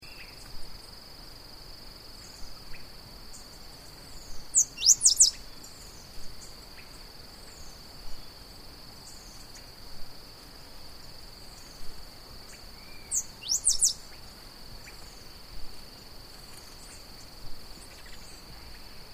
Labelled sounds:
Fulvous-headed Brushfinch (Atlapetes fulviceps)
- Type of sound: song
- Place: A 2 km al W de El Monolito, límite del PN Calilegua, Jujuy, Argentina
- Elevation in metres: 1800
- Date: 2013-01-29 11:30